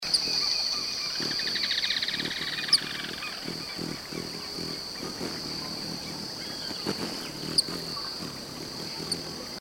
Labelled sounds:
Stripe-breasted Starthroat (Heliomaster squamosus)
- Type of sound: call
- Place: Jati, State of Ceará, Brazil
- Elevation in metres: 400
- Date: 2008-09-12 07:10
- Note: After imitation of Glaucidium brasilianum